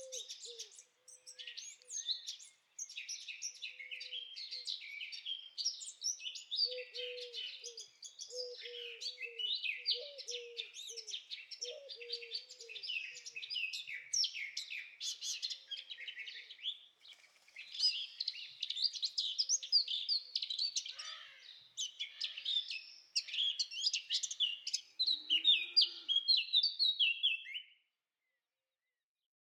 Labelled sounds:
Eurasian Blackcap (Sylvia atricapilla)
- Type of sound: song